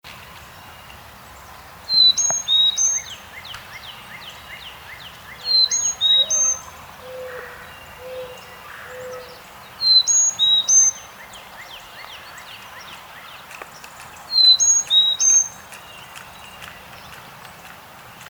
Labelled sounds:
Carolina Chickadee (Poecile carolinensis)
- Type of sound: song
- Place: Springfield (near West Springfield), Fairfax County, Virginia, United States
- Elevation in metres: 100
- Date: 2018-03-27 12:00
- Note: About 30ft away in a suburban neighborhood